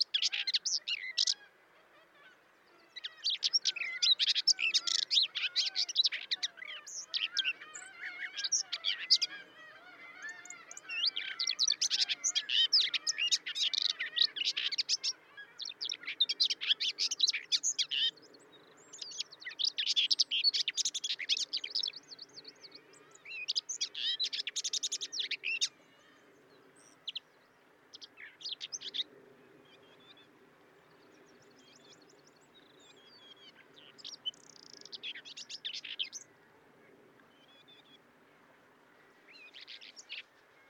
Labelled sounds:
Common Whitethroat (Curruca communis)